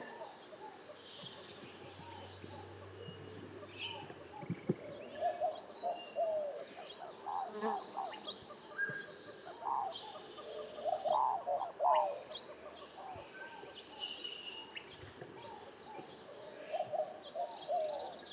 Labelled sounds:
Inca Dove (Columbina inca)